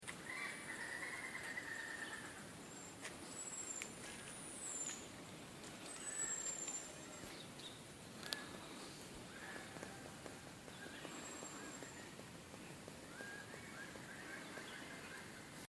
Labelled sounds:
Malabar Grey Hornbill (Ocyceros griseus)
- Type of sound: call
- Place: Doddathota, Dakshina Kannada, Karnataka, India
- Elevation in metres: 160
- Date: 2013-05-19 16:30